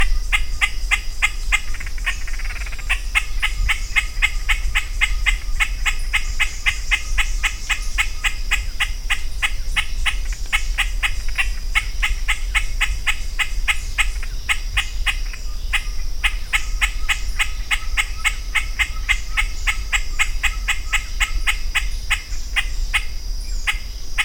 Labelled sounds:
Henna-capped Foliage-gleaner (Clibanornis rectirostris)
- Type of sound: call
- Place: Bonfinópolis, Goiás, Brazil
- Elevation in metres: 900
- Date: 2019-03-27 09:00